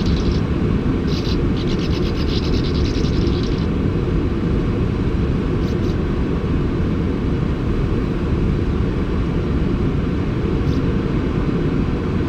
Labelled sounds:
Sand Martin (Riparia riparia)